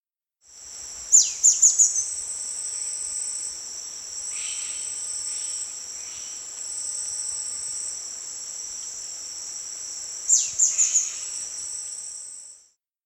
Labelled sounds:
White-throated Manakin (Corapipo gutturalis)
- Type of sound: song
- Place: BDFFP, Amazonas state, Brazil
- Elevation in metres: 110